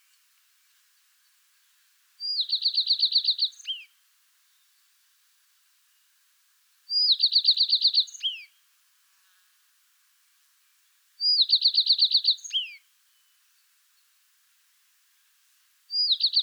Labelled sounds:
Yellow-eyed Junco (Junco phaeonotus)
- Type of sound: song